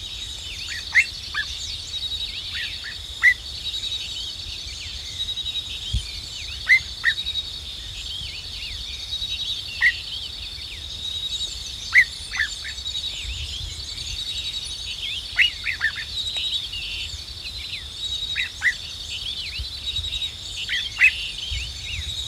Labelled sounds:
Maranon Crescentchest (Melanopareia maranonica)